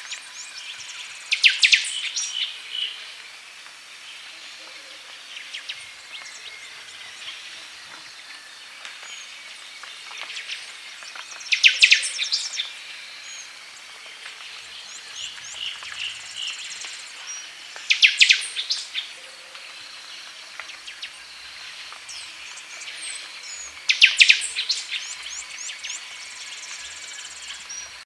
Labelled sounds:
Buffy-fronted Seedeater (Sporophila frontalis)
- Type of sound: song